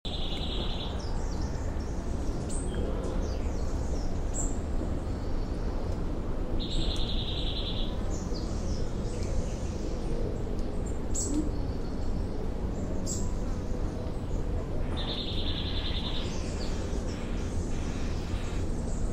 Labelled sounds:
San Andres Vireo (Vireo caribaeus)
- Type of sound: song
- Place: Jardín Botánico de San Andrés, Colombia
- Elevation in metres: 30
- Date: 2016-04-19 17:00